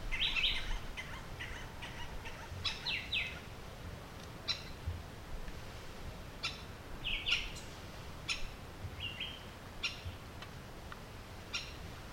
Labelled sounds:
Yucatan Vireo (Vireo magister)
- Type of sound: song